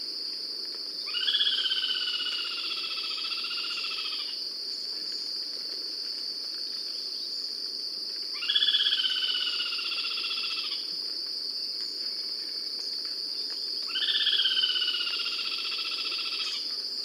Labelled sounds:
Cinnamon-banded Kingfisher (Todiramphus australasia)
- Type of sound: song
- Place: KM51 Forest Patches, 8km East of Lewa, Indonesia
- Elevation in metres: 650
- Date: 2017-06-07 09:00